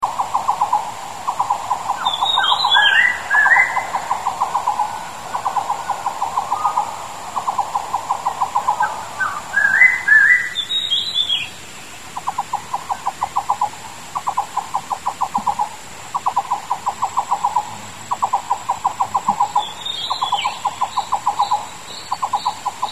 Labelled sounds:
Fairy Pitta (Pitta nympha)
- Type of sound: song
- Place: Heishiding NR, Zhaoqing Shi, Guangdong Sheng, China
- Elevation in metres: 380
- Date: 2014-06-04 09:00